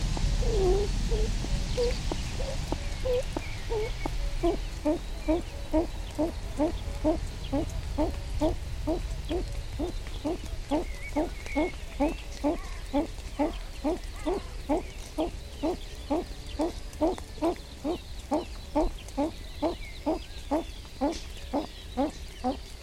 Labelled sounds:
Common Pheasant (Phasianus colchicus)
- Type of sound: call
- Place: Trögden, Uppsala län, Sweden
- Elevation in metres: 10
- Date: 2019-06-26 12:14
- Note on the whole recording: Both a male and a female were present, but which one made the call I couldn't tell